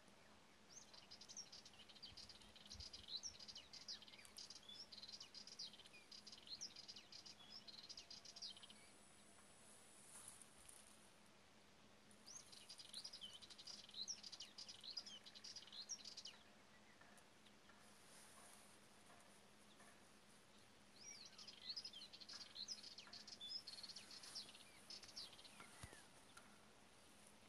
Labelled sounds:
Sardinian Warbler (Curruca melanocephala)
- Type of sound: song